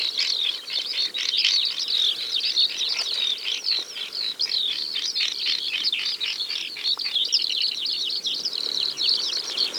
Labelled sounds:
Swinhoe's Snipe (Gallinago megala)
- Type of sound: song
- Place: Kabansky District, Buryatiya Republits, Russian Federation
- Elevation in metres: 460
- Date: 2019-06-22 05:00